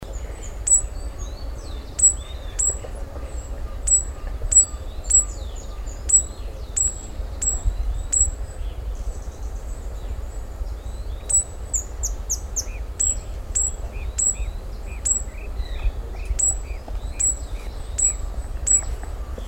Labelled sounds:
White-bellied Hummingbird (Elliotomyia chionogaster)
- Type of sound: song
- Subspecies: hypoleuca
- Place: Salta: Parque Nacional El Rey, Argentina
- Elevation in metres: 920
- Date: 2019-10-12